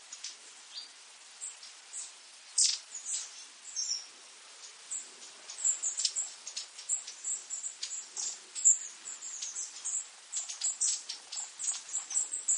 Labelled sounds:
Long-tailed Tit (Aegithalos caudatus)